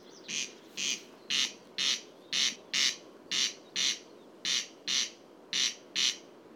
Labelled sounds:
Corn Crake (Crex crex)
- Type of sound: song
- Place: Ängsbacka, Umeå Municipality, Västerbottens län, Sweden
- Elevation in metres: 0
- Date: 2018-05-18 10:00